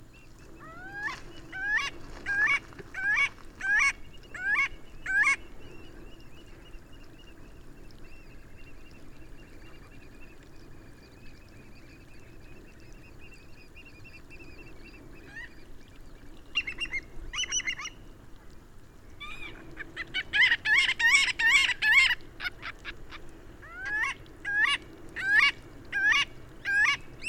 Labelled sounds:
Marbled Godwit (Limosa fedoa)
- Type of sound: call
- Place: Ahome, Sinaloa, Mexico
- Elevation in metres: 0
- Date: 2020-07-07 07:00